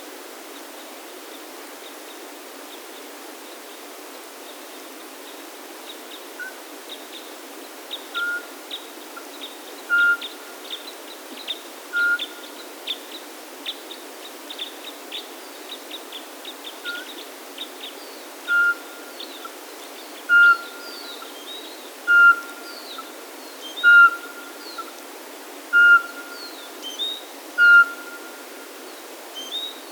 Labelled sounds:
Eurasian Pygmy Owl (Glaucidium passerinum)
- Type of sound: song